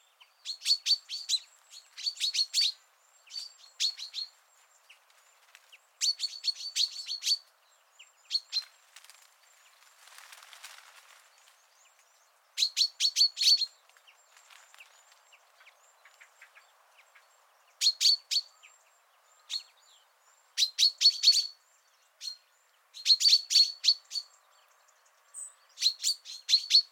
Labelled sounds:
Common Chaffinch (Fringilla coelebs)